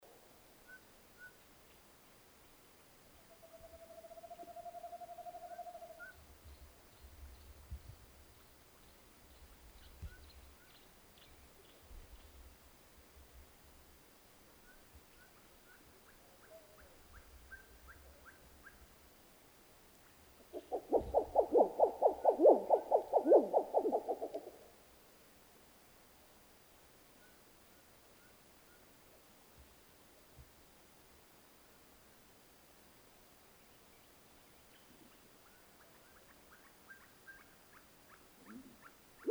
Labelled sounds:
Colima Pygmy Owl (Glaucidium palmarum)
- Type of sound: call
- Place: REMM-- El Chalate Grande, Sonora, MX, Mexico
- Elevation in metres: 600
- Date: 2014-12-14 06:13
- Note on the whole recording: natural start-up at dawn, starting with 2-note regular whistles, then longer series of whistles, all very quiet in background of loud Mottled Owl etc